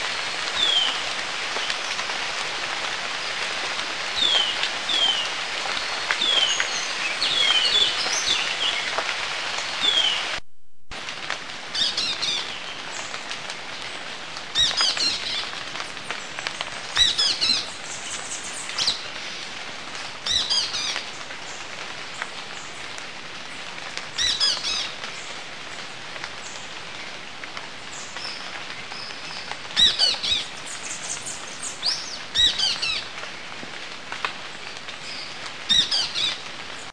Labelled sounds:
Alagoas Antwren (Myrmotherula snowi)